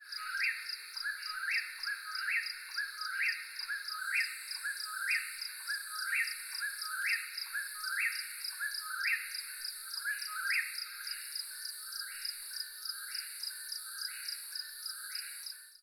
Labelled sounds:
Eastern Whip-poor-will (Antrostomus vociferus)
- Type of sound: song
- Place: Bear Hollow Mountain WMA, Franklin County, Tennessee, United States
- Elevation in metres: 537
- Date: 2007-05-11 20:07